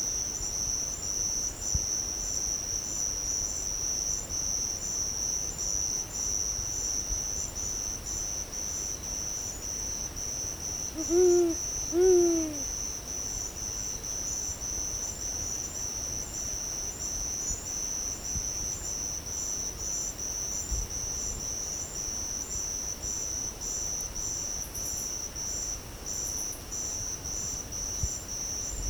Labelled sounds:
Great Horned Owl (Bubo virginianus)
- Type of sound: song